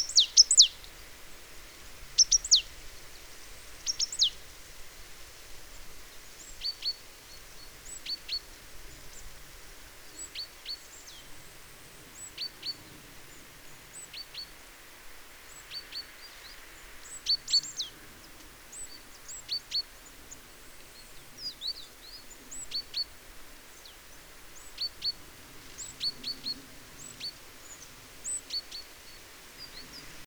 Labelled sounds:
Great Tit (Parus major)
- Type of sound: alarm call